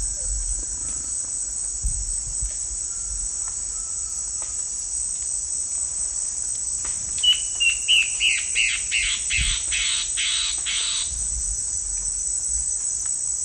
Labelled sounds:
Peruvian Warbling Antbird (Hypocnemis peruviana)
- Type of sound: song